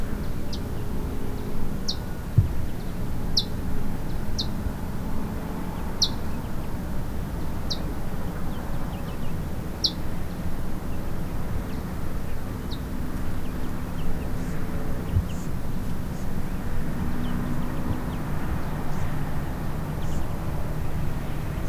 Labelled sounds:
Rufous-collared Sparrow (Zonotrichia capensis)
- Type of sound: call
- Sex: female, male
- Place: Reserva Natural Parque Jaime Duque, Colombia
- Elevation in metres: 2700
- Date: 2019-03-17 07:00